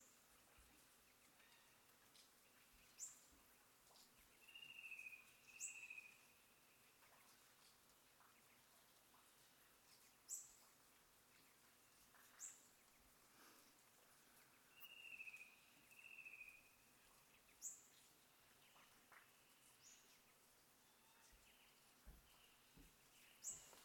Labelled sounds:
Fan-tailed Cuckoo (Cacomantis flabelliformis)
- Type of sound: call
- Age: adult
- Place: Lewana Cottages, Southampton, Shire of Donnybrook-Balingup, Western Australia, Australia
- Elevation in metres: 100
- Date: 2021-10-04 17:00
- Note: High-pass filter run in Audacity to remove background noise. Weather cloudy and intermittently raining